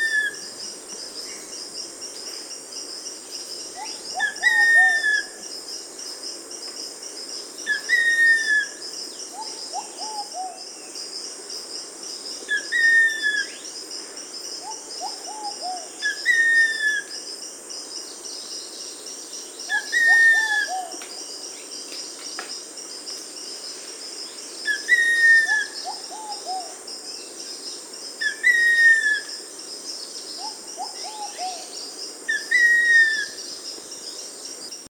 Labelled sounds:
Cinnamon Attila (Attila cinnamomeus)
- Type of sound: call